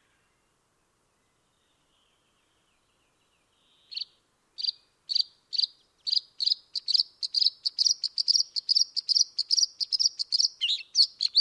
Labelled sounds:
Bluethroat (Luscinia svecica)
- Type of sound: song